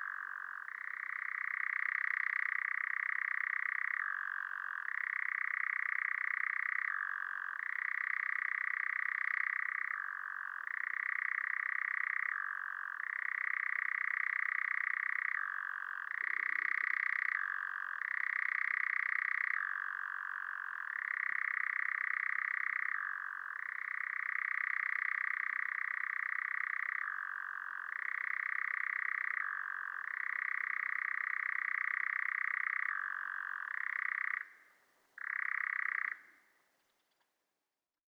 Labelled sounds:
European Nightjar (Caprimulgus europaeus)